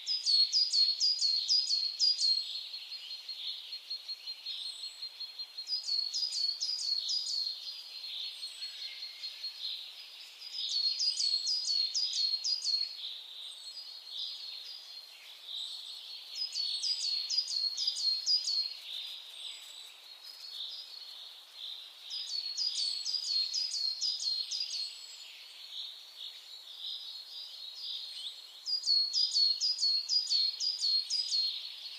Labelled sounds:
Coal Tit (Periparus ater)
- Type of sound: song